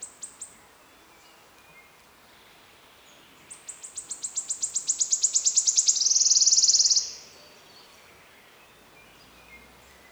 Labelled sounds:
Wood Warbler (Phylloscopus sibilatrix)
- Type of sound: song